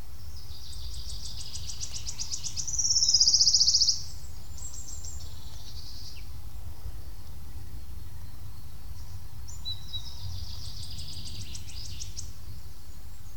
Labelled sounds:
Wood Warbler (Phylloscopus sibilatrix)